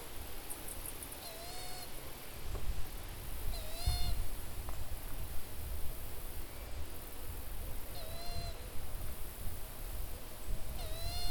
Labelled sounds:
Common Gallinule (Gallinula galeata)